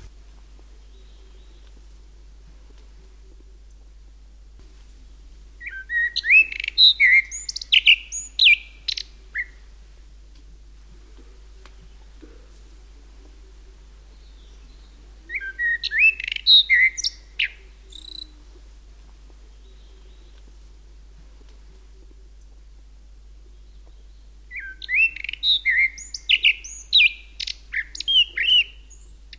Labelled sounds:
Sichuan Thrush (Zoothera griseiceps)
- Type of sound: song